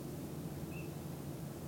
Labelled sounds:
Eurasian Teal (Anas crecca)
- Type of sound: flight call, nocturnal flight call
- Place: Münster, Münster, Nordrhein-Westfalen, Germany
- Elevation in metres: 60
- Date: 2020-04-06 00:30